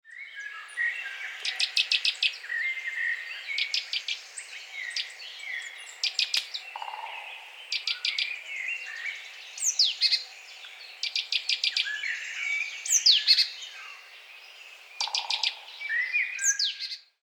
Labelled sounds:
Great Tit (Parus major)
- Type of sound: call, imitation, mimicry/imitation
- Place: Gmina Dzierzgowo, mławski, mazowieckie, Poland
- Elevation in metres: 190
- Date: 2016-05-22 06:30